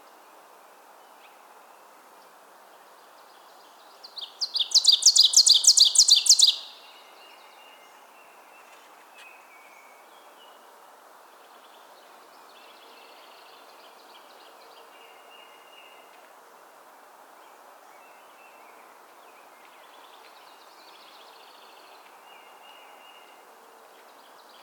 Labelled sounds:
Ovenbird (Seiurus aurocapilla)
- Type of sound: song
- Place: Moose Hill Wildlife Sanctuary, Sharon, Norfolk County, Massachusetts, United States
- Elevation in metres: 110
- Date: 2016-05-11 06:30
- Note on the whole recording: High pass filter (2kHz) used to reduce highway noise. Blank space at beginning of recording cut out. Habitat: deciduous forest. Song seemed to come from ~15 feet in mid-story